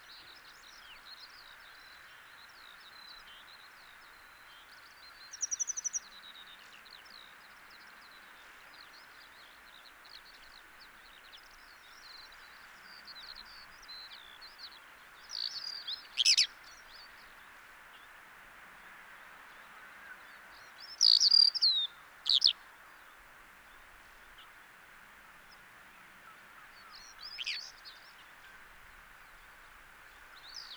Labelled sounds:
Eurasian Skylark (Alauda arvensis)
- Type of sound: call